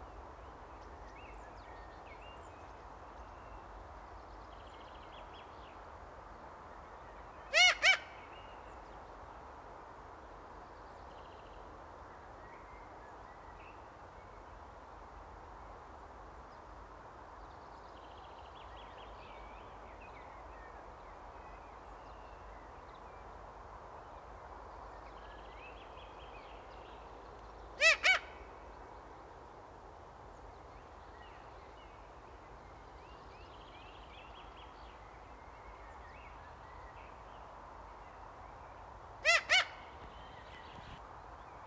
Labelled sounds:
Eurasian Eagle-Owl (Bubo bubo)
- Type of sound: alarm call